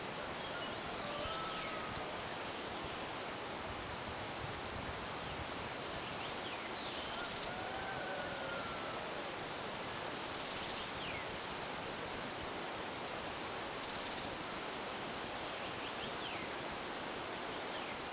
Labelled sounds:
Rufous-faced Warbler (Abroscopus albogularis)
- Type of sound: song
- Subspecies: fulvifacies
- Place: Xitou Education Area, Lugu Township, Nantou County, Taiwan Province, Taiwan
- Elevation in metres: 1100
- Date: 1984-07-10 07:00